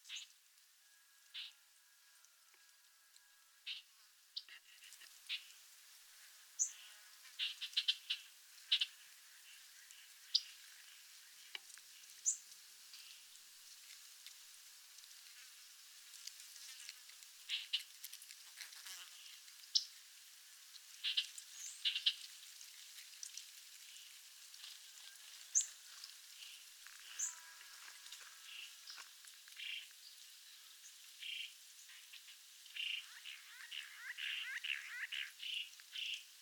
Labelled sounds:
Boucard's Wren (Campylorhynchus jocosus)
- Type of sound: call